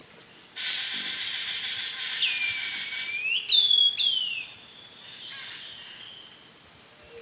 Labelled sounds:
Flammulated Flycatcher (Ramphotrigon flammulatum)
- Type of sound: song
- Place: Barranca el Choncho, Jalisco, Mexico
- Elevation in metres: 200
- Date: 2002-03-29 08:30
- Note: ID certainty 100%. (Archiv. tape 143 side B track 29 seq. B)